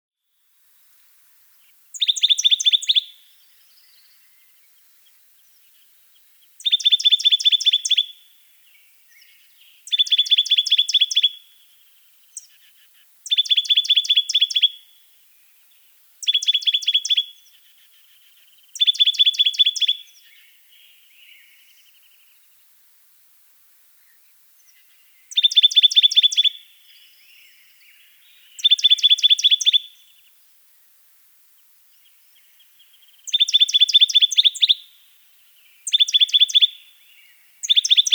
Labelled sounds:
Oak Titmouse (Baeolophus inornatus)
- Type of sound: song
- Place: Laguna Mountain Recreation Area, San Benito County, California, United States
- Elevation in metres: 900
- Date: 2022-04-05 07:20